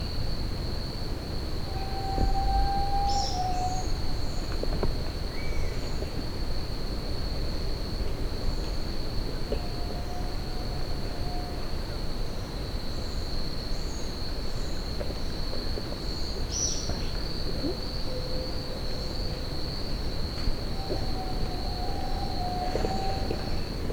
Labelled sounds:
Slaty-breasted Tinamou (Crypturellus boucardi)
- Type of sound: call
- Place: Reserva de la Biosfera de Los Tuxtlas, Veracruz, Mexico
- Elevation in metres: 1200
- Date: 2021-01-06 07:00